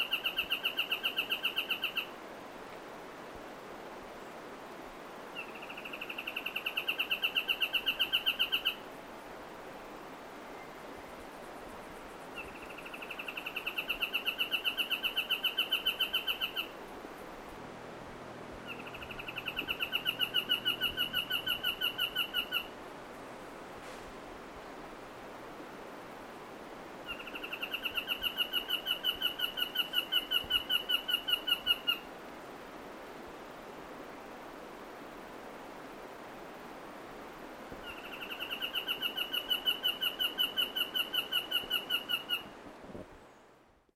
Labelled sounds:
Narino Tapaculo (Scytalopus vicinior)
- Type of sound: call